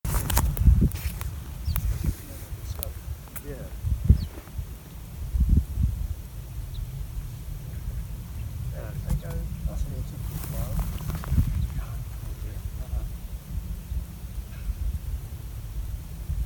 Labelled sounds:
Ortolan Bunting (Emberiza hortulana)
- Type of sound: flight call
- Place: Great Britain, Hampshire, England (Bishop's Dyke), United Kingdom
- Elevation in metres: 20
- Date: 2018-09-13 13:00